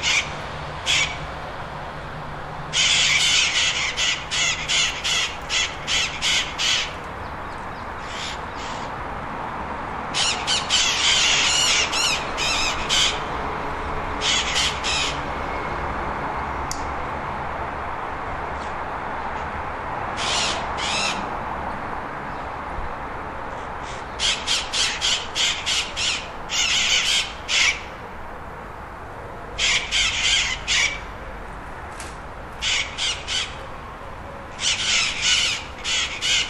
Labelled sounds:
Blue-crowned Parakeet (Thectocercus acuticaudatus)
- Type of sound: call